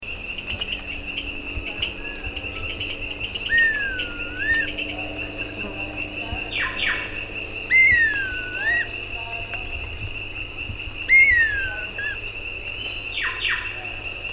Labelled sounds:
Dusky-tailed Flatbill (Ramphotrigon fuscicauda)
- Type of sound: call, song
- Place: Rio Branco, Acre, Brazil
- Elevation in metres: 170
- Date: 2013-10-10 13:00